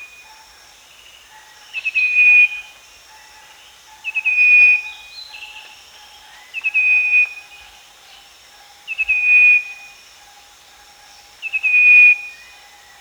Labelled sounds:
Striped Wren-Babbler (Kenopia striata)
- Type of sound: song